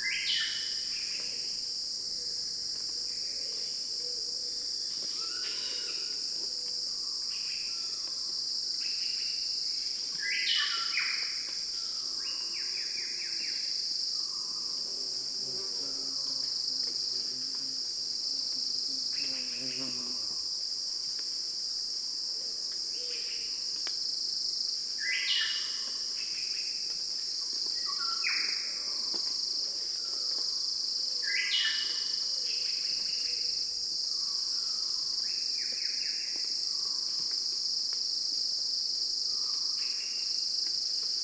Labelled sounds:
New Guinea Friarbird (Philemon novaeguineae)
- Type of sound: song